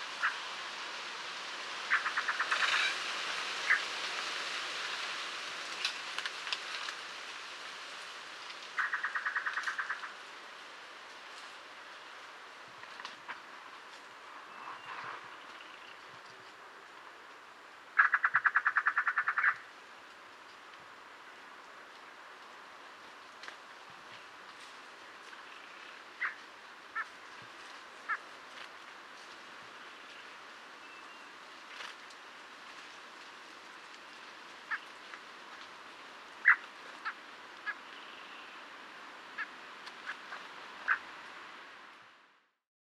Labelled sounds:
Northern Slaty Antshrike (Thamnophilus punctatus)
- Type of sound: call